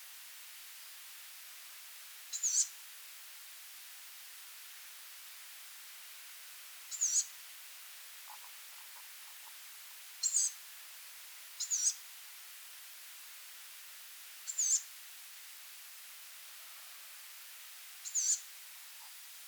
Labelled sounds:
Tawny Owl (Strix aluco)